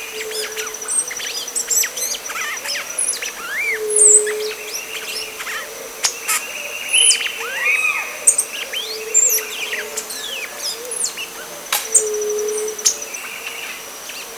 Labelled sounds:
Black-goggled Tanager (Trichothraupis melanops)